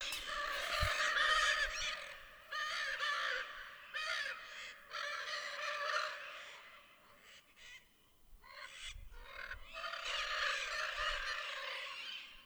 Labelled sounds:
Lear's Macaw (Anodorhynchus leari)
- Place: Canudos, Bahia, Brazil
- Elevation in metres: 460
- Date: 2021-01-13 05:30